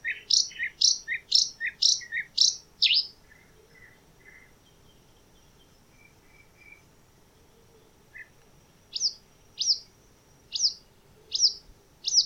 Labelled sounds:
Marsh Warbler (Acrocephalus palustris)
- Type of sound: song